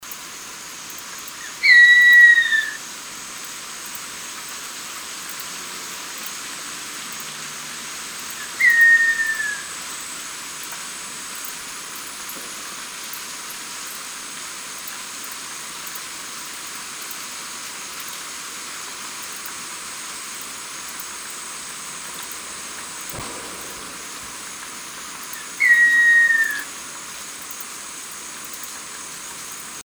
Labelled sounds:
Cinnamon Attila (Attila cinnamomeus)
- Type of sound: chamado
- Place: Comunidade Menino Jesus, Acara-PA, Pará, Brazil
- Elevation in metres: 30
- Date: 2017-05-19 10:15
- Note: habitat:Amazônia - Centro Belém; recorder:Sony PCM-M10; microphone:Não; volume setting:8.; weather:Ensolarado